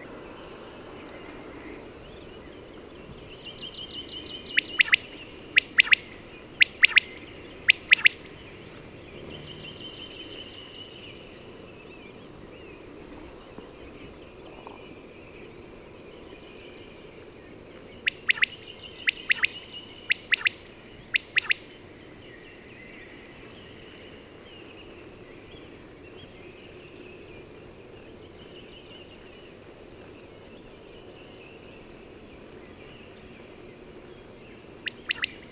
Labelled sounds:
Common Quail (Coturnix coturnix)
- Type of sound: song